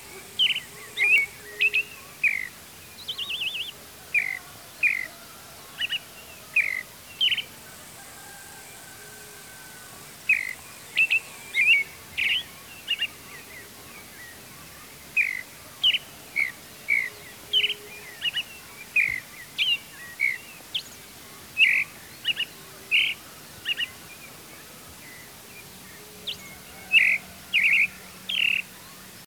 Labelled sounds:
Creamy-bellied Thrush (Turdus amaurochalinus)
- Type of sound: song